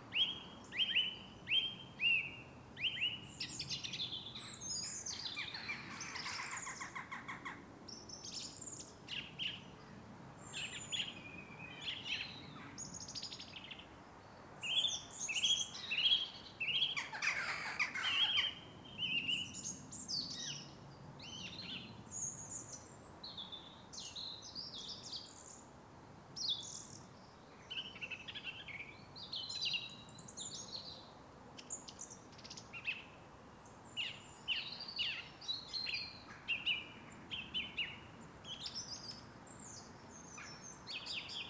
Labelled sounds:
Song Thrush (Turdus philomelos)